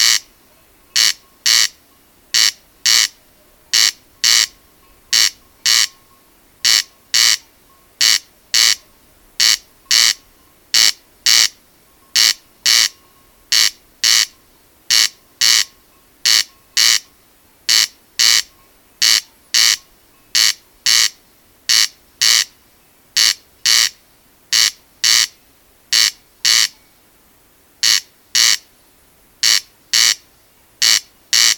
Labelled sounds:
Corn Crake (Crex crex)
- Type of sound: song